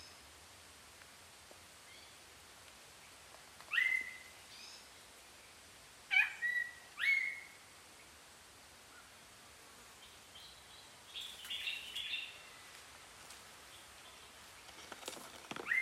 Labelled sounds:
Neumann's Starling (Onychognathus neumanni)
- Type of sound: call
- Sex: male
- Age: adult
- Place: Ségou, Dindefelo, Kédougou, Senegal
- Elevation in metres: 260
- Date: 2023-04-02 10:00